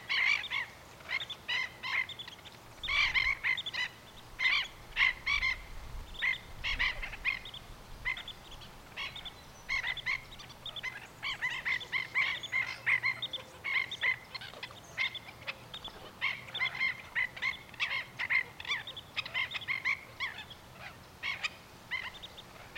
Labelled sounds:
Black-necked Stilt (Himantopus mexicanus)
- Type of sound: call